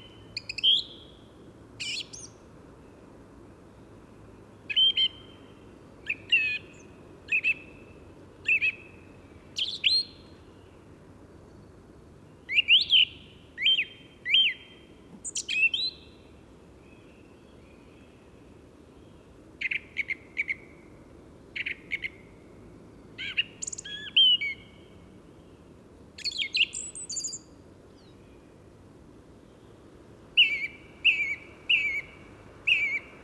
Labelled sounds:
Song Thrush (Turdus philomelos)
- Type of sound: song